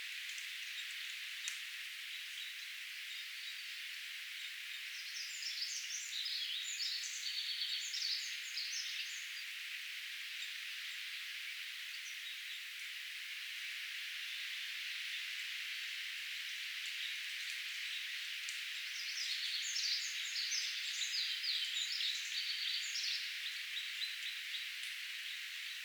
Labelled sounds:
Olive-backed Pipit (Anthus hodgsoni)
- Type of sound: song